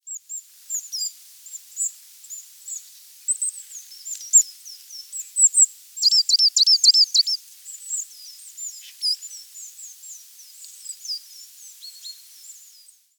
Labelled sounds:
Coal Tit (Periparus ater)
- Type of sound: call, song
- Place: Tromsdalen, Verdal, Nord-Trøndelag, Norway
- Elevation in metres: 260
- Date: 2016-02-09 13:00